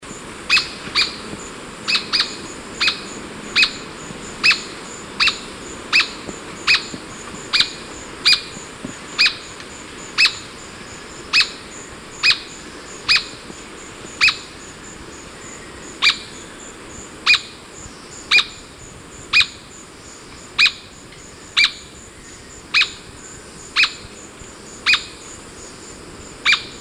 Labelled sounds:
Rusty-belted Tapaculo (Liosceles thoracicus)
- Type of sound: scold
- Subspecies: erithacus
- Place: Sucumbíos: 'La Selva Jungle Lodge', n bank Río Napo, Ecuador
- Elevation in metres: 230
- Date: 1992-01-22